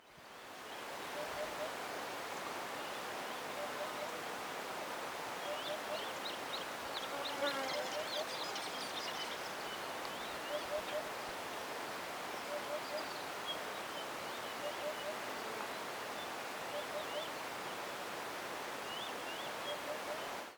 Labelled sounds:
Eurasian Hoopoe (Upupa epops)
- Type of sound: song
- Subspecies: senegalensis
- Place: Las Geel, Woqooyi Galbeed, Somaliland, Somalia
- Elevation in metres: 1000
- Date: 2014-04-05 10:30
- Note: Distant bird, singing continuously. Assumed to be resident ssp. senegalensis